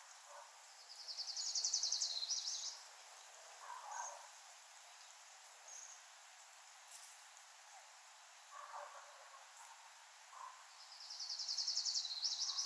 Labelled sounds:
Lucy's Warbler (Leiothlypis luciae)
- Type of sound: song
- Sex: male
- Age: adult
- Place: Corrales, Sandoval County, New Mexico, United States
- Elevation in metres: 1500
- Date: 2020-04-04 12:00
- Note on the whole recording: Singing from mid-level in bosque cottonwoods, elm trees, and from higher portions of Foresteria neomexicana clumps. Typical frustrating sing/sing/move behavior, from tree to tree, usually only saw it as it re-positioned. Four- to five-part song consisting of two trills then a lower-pitched softer brief section, followed by warbling trill, similar to Stephenson&Whittle's TypeA3 LUWA song. Song phrases are typically about 2 seconds long, with a shorter gap of 10 seconds or so between phrases. Recording was performed on a Samsung Galaxy S8+ cell phone as a mp4 video. Introduced into Audacity, amplified and with a high-pass filter set around 800Hz. Within the last few years, this species has begun to show up in this general location in April, farther north from it's expected range